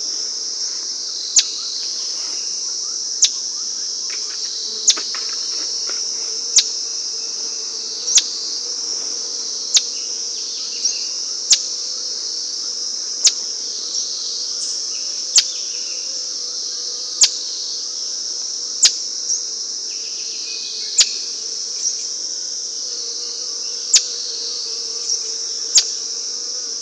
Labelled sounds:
Scaly-breasted Cupwing (Pnoepyga albiventer)
- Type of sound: call